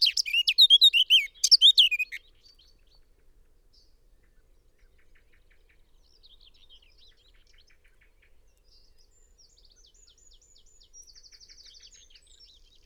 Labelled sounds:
Eurasian Blackcap (Sylvia atricapilla)
- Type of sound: song